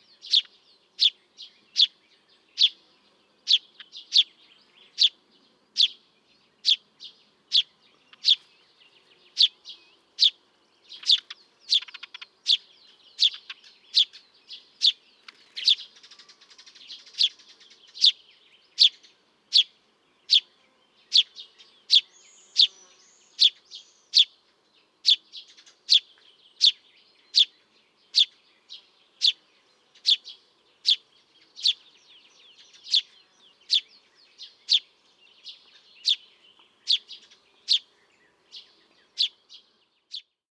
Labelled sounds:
Eurasian Tree Sparrow (Passer montanus)
- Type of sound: begging call